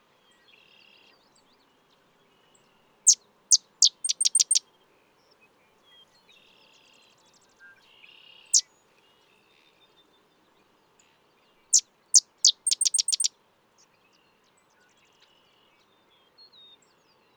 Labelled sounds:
Sedge Wren (Cistothorus stellaris)